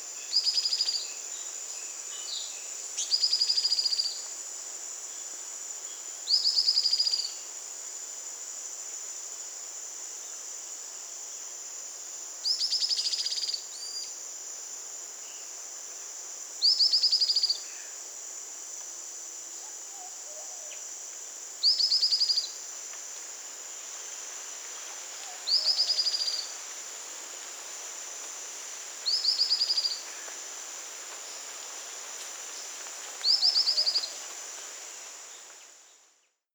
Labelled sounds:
White-lored Tyrannulet (Ornithion inerme)
- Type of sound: call